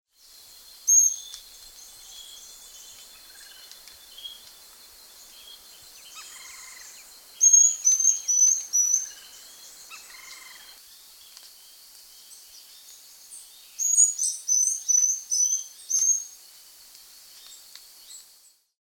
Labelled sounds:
White-tailed Tyrannulet (Mecocerculus poecilocercus)
- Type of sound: song
- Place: Villa Rica-Oxapampa Road, Pasco, Peru
- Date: 2008-08-03 11:30